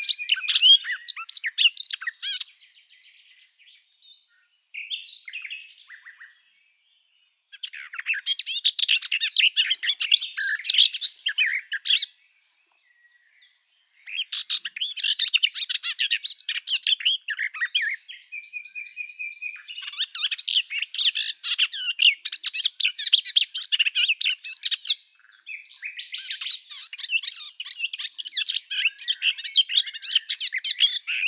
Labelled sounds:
Melodious Warbler (Hippolais polyglotta)
- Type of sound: song